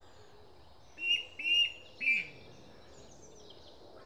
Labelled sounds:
Water Rail (Rallus aquaticus)
- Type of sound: call
- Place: Knockabbey, Louth, County Louth, Ireland
- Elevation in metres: 40
- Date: 2023-03-21 06:30